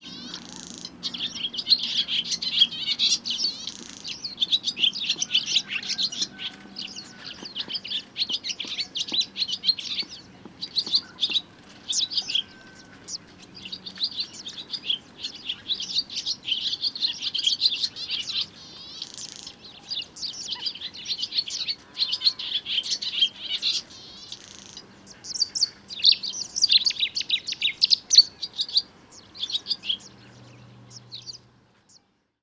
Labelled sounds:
Barn Swallow (Hirundo rustica)
- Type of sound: song
- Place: PO de Arrocampo, Saucedilla, Extremadura, Spain
- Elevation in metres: 260
- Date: 2013-04-07 12:30